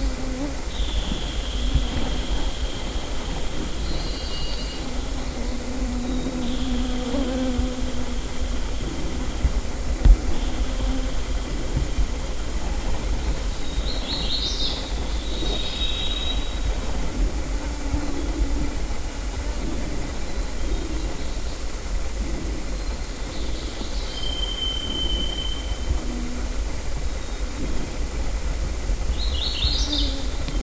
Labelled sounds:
Hooded Warbler (Setophaga citrina)
- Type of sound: song